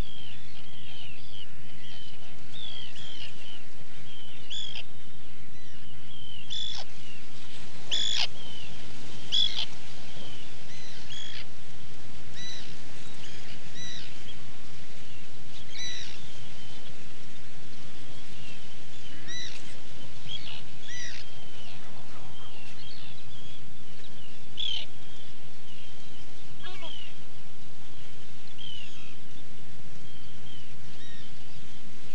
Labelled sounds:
Arctic Tern (Sterna paradisaea)
- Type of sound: flight call